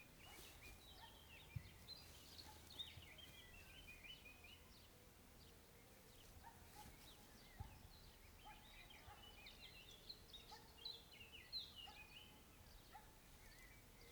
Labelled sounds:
Eurasian Blackcap (Sylvia atricapilla)
- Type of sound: song
- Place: Sorgente del Cantaro, Rieti, Provincia di Rieti, Lazio, Italy
- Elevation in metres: 400
- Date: 2020-04-27 19:00
- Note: Near a dense canopy along a water spring